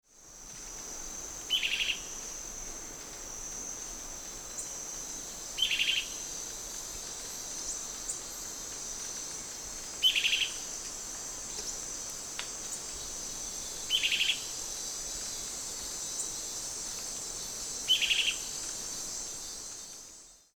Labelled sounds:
Violaceous Euphonia (Euphonia violacea)
- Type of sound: call, imitation
- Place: Sinnamary, savanes de la piste de St Elie, French Guiana
- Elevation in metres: 9
- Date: 2011-04-01
- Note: imitation of Conopias parvus by a male violaceous euphonia